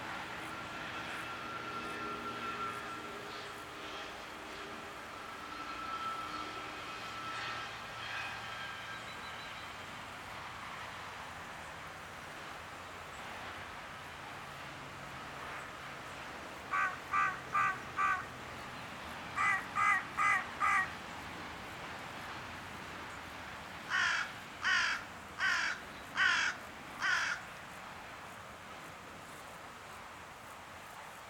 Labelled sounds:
Carrion Crow (Corvus corone)
- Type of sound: call